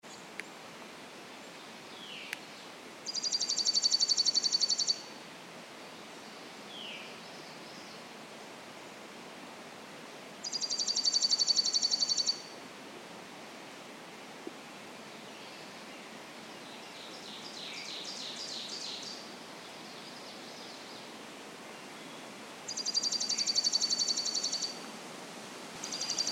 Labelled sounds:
Dark-eyed Junco (Junco hyemalis)
- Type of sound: song
- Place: Richford, Tioga County, New York, United States
- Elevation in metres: 550
- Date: 2020-05-30 07:00
- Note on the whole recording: Same bird sang slightly differently in the next clip. It was very windy day and streams were roaring. So surround sound is loud